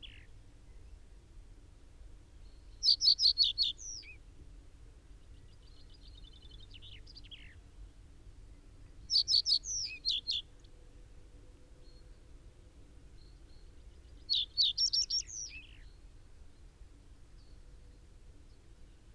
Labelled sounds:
Common Reed Bunting (Emberiza schoeniclus)
- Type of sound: song